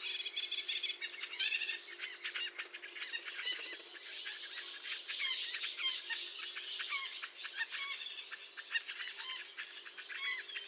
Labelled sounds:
White-breasted Nuthatch (Sitta carolinensis)